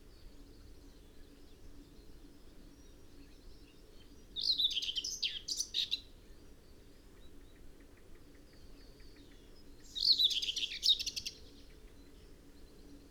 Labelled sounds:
Common Whitethroat (Curruca communis)
- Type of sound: song